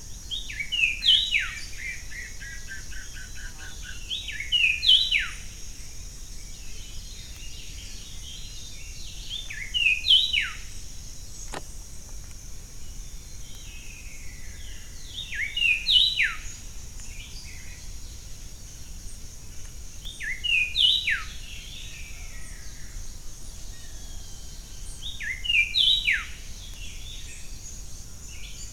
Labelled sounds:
Sumichrast's Wren (Hylorchilus sumichrasti)